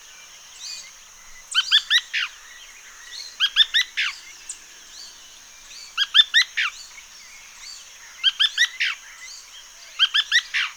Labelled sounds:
Rufous-breasted Spinetail (Synallaxis erythrothorax)